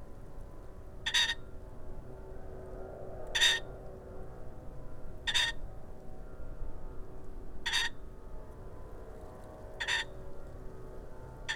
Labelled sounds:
Common Pheasant (Phasianus colchicus)
- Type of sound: call